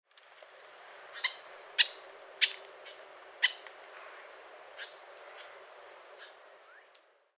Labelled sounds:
Kadavu Fantail (Rhipidura personata)
- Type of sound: call
- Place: Vunisea - Namara Road, Kadavu, Fiji
- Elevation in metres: 100
- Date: 2012-06-27 13:11
- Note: Birds foraging on forest edge. Recording equipment: Telinga pro 7 stereo dat mic, sound devices 702